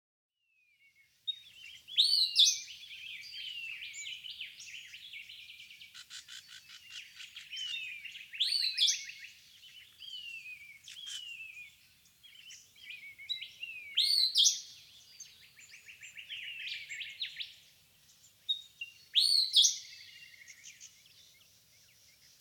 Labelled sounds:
Eastern Bristlebird (Dasyornis brachypterus)
- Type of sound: duet, song
- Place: Barren Grounds, New South Wales, Australia
- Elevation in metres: 600
- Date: 2012-10-16 08:00